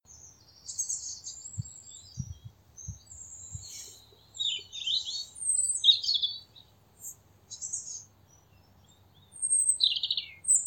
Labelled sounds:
European Robin (Erithacus rubecula)
- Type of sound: song
- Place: Picnik Soto (near Soto del Real), Madrid, Comunidad de Madrid, Spain
- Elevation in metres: 900
- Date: 2020-03-13 11:53